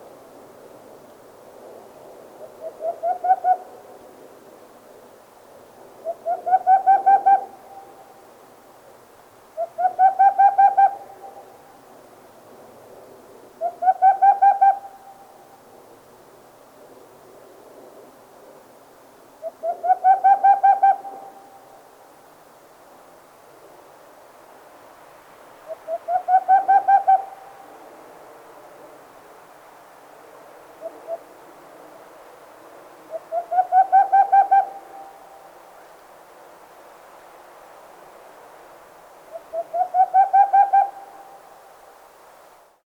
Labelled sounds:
Boreal Owl (Aegolius funereus)
- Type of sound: song